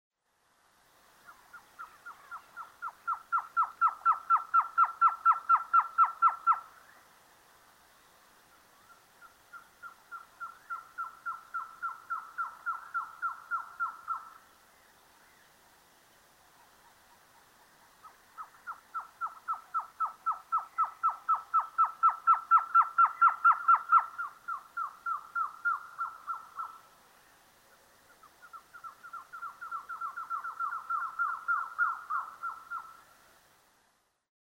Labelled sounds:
Blue-crowned Trogon (Trogon curucui)
- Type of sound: song
- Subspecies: behni
- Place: Serrania de Acambuco, Tartagal, Salta, Argentina